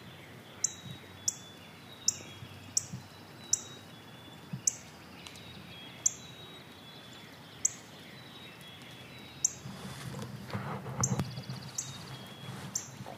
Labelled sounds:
Northern Cardinal (Cardinalis cardinalis)